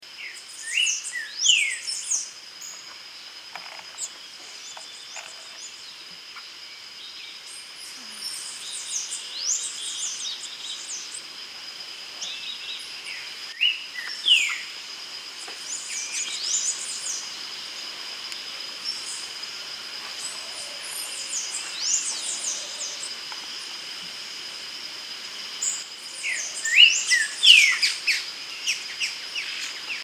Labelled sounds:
Streaked Saltator (Saltator striatipectus)
- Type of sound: song
- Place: Ibagué, Tolima, Colombia
- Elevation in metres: 1200
- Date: 2016-09-16 07:00